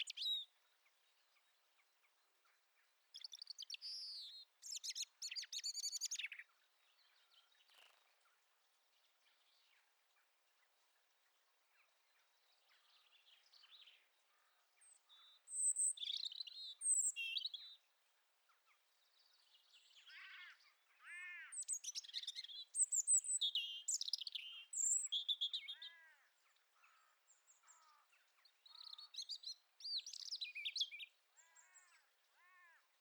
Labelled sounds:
European Robin (Erithacus rubecula)